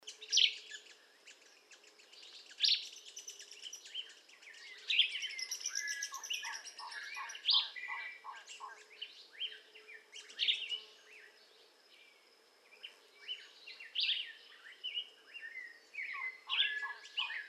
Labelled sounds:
Yellow-green Vireo (Vireo flavoviridis)
- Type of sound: song
- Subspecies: hypoleucus
- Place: Arroyo La Aduana, Álamos, Sonora, Mexico
- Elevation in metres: 500
- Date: 2018-07-23 06:29